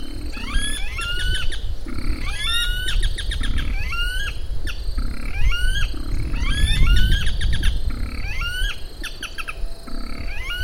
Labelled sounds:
Blackish Rail (Pardirallus nigricans)
- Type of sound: song